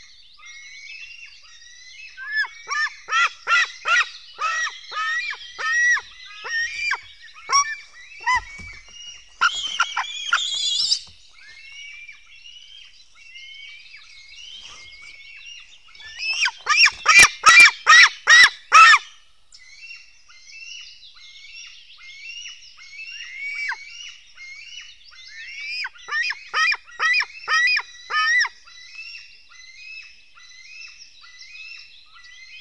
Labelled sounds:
White-tailed Eagle (Haliaeetus albicilla)
- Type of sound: begging call